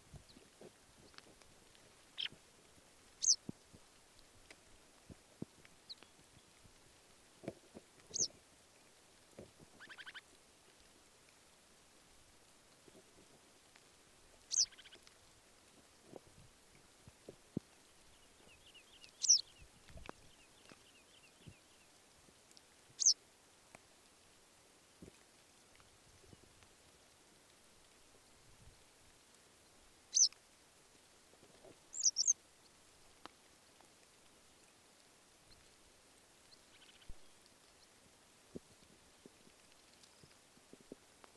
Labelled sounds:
Eastern Yellow Wagtail (Motacilla tschutschensis)